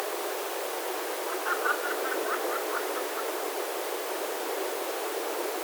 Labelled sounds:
Red-throated Loon (Gavia stellata)
- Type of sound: nocturnal flight call
- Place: Pinneberg (near Helgoland), Schleswig-Holstein, Germany
- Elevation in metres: 40
- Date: 2023-10-09 23:30